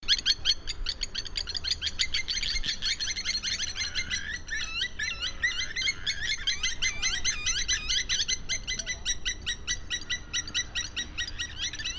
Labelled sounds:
Blacksmith Lapwing (Vanellus armatus)
- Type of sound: call
- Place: Lake Naivasha Country Club, Naivasha, Kenya
- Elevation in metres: 1900
- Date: 2018-02-25 09:00